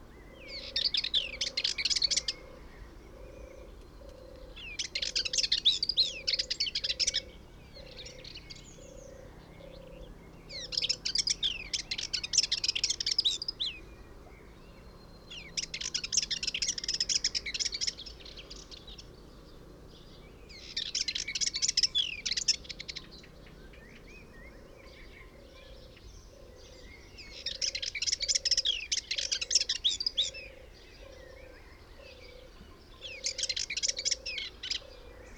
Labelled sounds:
Eastern Subalpine Warbler (Curruca cantillans)
- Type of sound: song
- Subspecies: albistriata
- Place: Lesbos Prefecture, North Aegean, Egeo, Greece
- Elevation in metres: 40
- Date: 2016-05-28 07:00